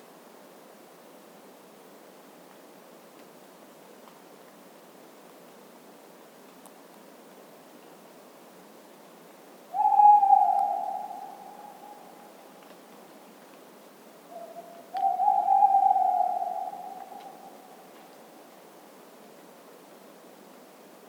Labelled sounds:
Tawny Owl (Strix aluco)
- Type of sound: song